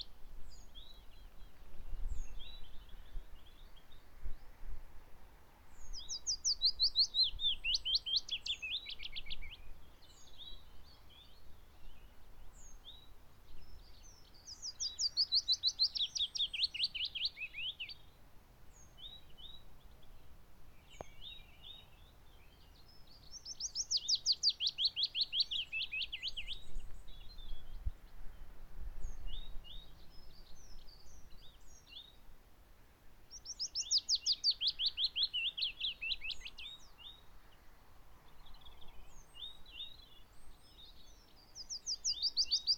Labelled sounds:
Willow Warbler (Phylloscopus trochilus)
- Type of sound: song